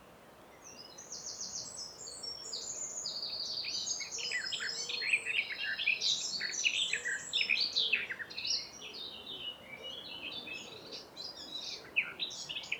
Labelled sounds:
Garden Warbler (Sylvia borin)
- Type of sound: song